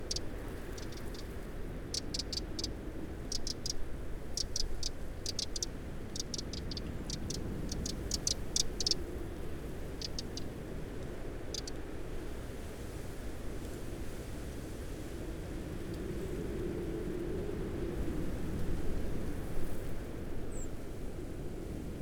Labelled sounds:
Eurasian Wren (Troglodytes troglodytes)
- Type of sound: call
- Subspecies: troglodytes
- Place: Ryedale District (near Helperthorpe), North Yorkshire, England, United Kingdom
- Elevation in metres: 80
- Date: 2019-01-13 08:06